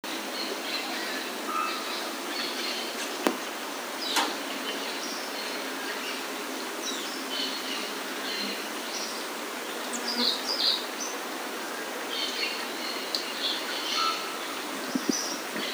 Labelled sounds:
Three-wattled Bellbird (Procnias tricarunculatus)
- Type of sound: call
- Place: University of Georgia, Costa Rica
- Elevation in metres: 1100
- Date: 2017-09-05 09:00